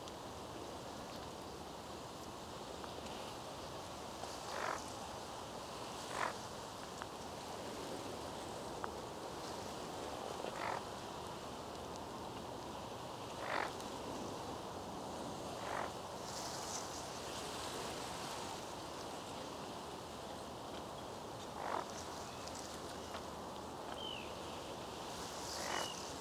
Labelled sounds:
Eurasian Wigeon (Mareca penelope)
- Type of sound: call